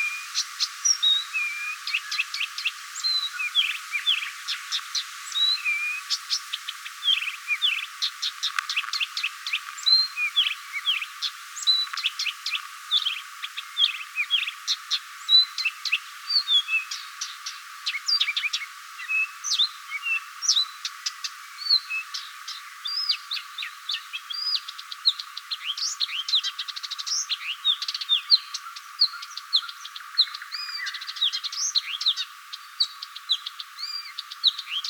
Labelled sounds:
Blyth's Reed Warbler (Acrocephalus dumetorum)
- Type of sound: song